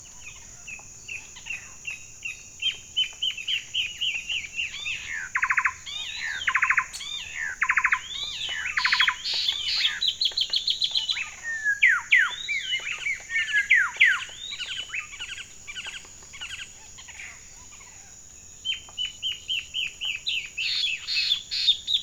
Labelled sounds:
Moustached Wren (Pheugopedius genibarbis)
- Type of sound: song
- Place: CICRA, PE, Peru
- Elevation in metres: 350
- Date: 2007-10-08 09:50
- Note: track T1402. Habitat: Bamboo. Weather: Cloudy, cool. Perch height: 3m. Distance to observer: 5m. Id-ed by: Sight. Sex of main vocalizer: ?. Number vocalizing: 1